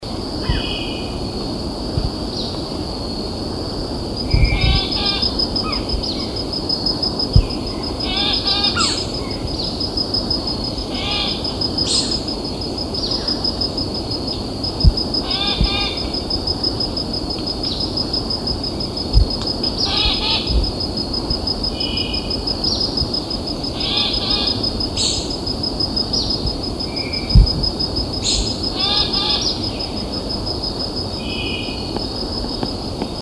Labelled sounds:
Speckled Nightingale-Thrush (Catharus maculatus)
- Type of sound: call
- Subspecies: maculatus
- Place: Morona-Santiago: w-slope Cord. de Cutucú, Ecuador
- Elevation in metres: 1400
- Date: 2002-08-14 18:00